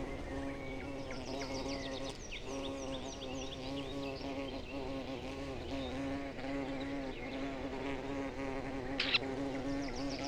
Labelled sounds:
Red-backed Shrike (Lanius collurio)
- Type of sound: song